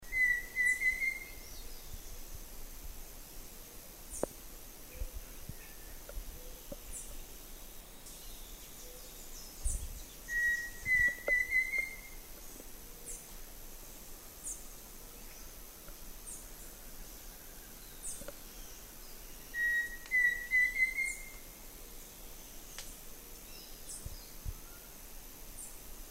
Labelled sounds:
Pheasant Cuckoo (Dromococcyx phasianellus)
- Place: RN Mana Dulce, Cundinamarca, Colombia
- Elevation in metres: 450
- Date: 2010-02-07 8:15